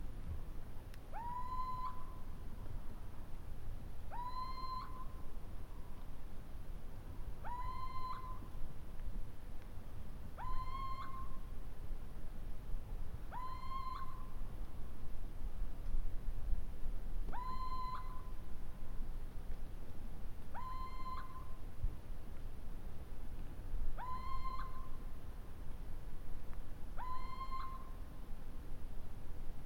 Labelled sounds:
Little Owl (Athene noctua)
- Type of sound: song
- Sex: male
- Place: Huddestorf near Stolzenau Niedersachsen, Germany
- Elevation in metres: 40
- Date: 2022-01-24 21:30